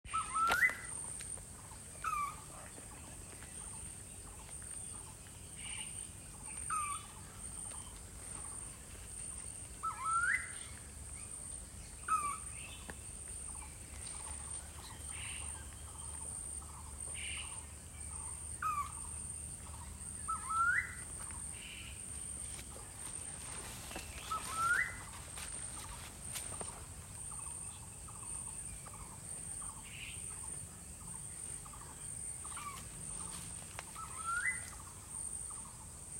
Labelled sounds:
Blue-naped Pitta (Hydrornis nipalensis)
- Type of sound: call, song
- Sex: male, uncertain
- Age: adult
- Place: Tea estate near Kaziranga National Park, India
- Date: 2022-06-12 16:00
- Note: Two blue naped pitta heard.. one with singing the typical song , and the other one was using call that can be heard in between the typical song